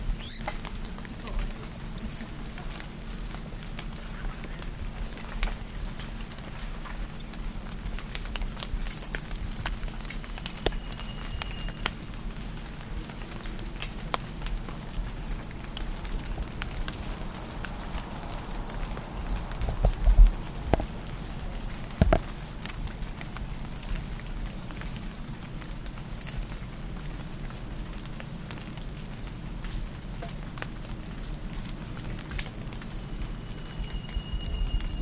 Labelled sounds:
Pygmy Cupwing (Pnoepyga pusilla)
- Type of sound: song